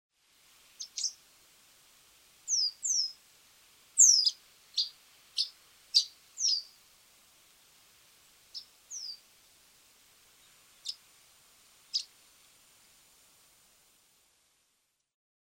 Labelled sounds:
Blue-and-white Swallow (Pygochelidon cyanoleuca)
- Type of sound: call
- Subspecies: cyanoleuca
- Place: Serrania de Los Caracoles (Campo Chico), Maldonado, Uruguay
- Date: 2003-08-18